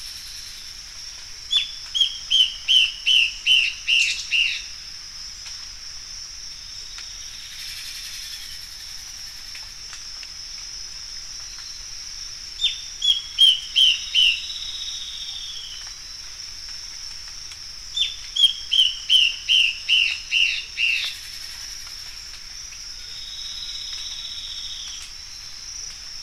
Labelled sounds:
Yellow-browed Antbird (Hypocnemis hypoxantha)
- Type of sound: song